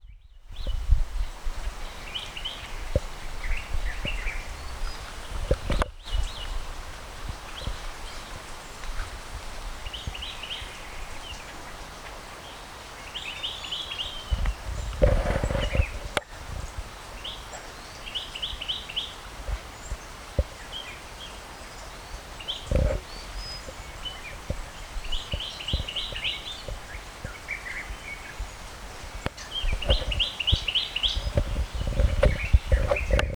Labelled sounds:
Black-headed Apalis (Apalis melanocephala)
- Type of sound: call
- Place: Zomba, Zomba, Southern Region, Malawi
- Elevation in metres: 1600
- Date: 2015-09-19 08:30